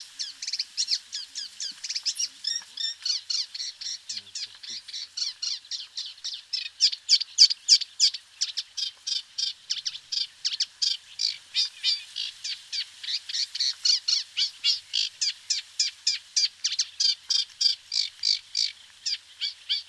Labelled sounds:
Eurasian Reed Warbler (Acrocephalus scirpaceus)
- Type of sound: song
- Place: Lattes, Hérault, Occitanie, France
- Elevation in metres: 0
- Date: 2019-05-16 11:33
- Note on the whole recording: Tascam DR05 - Wildtronics parabole. During a bird training for AFB (Agence française de la Biodiversité), French Agency for Biodiversity. Mejean site, Lattes (34)